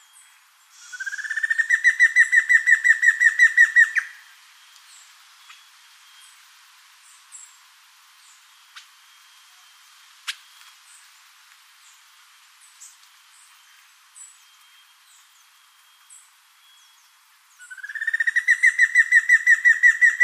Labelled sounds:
Giant Antshrike (Batara cinerea)
- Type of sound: song
- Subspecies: cinerea
- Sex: male
- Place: Pico da Caledônia, Nova Friburgo, RJ, Brazil
- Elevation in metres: 1500
- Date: 2015-08-18 14:00